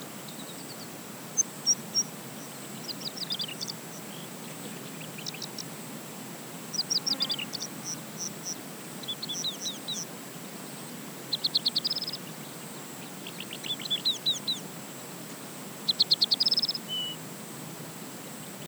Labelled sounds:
Horsfield's Bush Lark (Mirafra javanica)